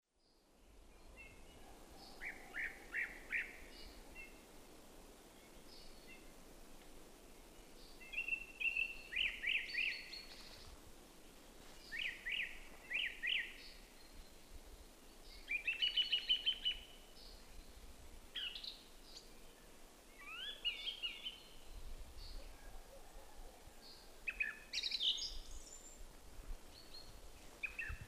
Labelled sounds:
Song Thrush (Turdus philomelos)
- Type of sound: song
- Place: Gorbacz Nature Reserve, Podlaskie Voivodeship, Poland
- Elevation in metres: 140
- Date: 2017-03-26 10:30